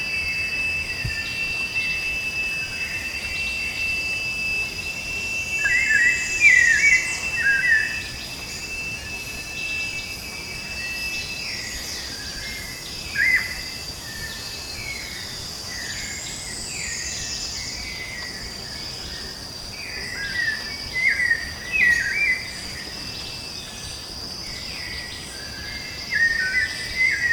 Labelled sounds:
White-necked Thrush (Turdus albicollis)
- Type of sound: song